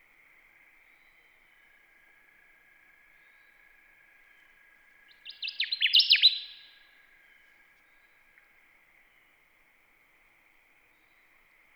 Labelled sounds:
Connecticut Warbler (Oporornis agilis)
- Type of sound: song